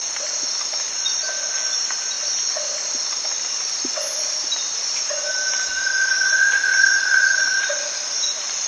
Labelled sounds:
Variegated Tinamou (Crypturellus variegatus)
- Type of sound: song
- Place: 'piste Armontabo', piste de Saut Maripa, Saint-Georges, French Guiana
- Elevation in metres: 90
- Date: 2019-01-27 05:30
- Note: At dawn. Primary forest